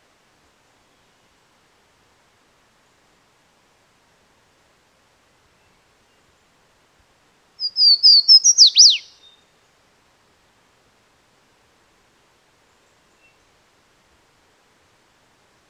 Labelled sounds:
Swainson's Warbler (Limnothlypis swainsonii)
- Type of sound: song